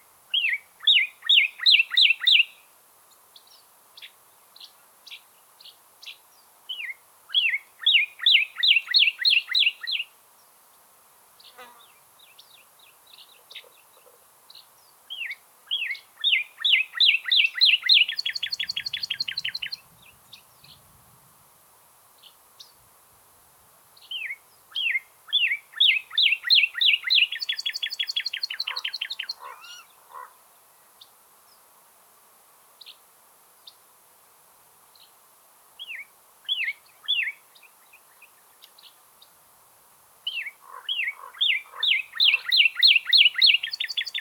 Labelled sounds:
Northern Cardinal (Cardinalis cardinalis)
- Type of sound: song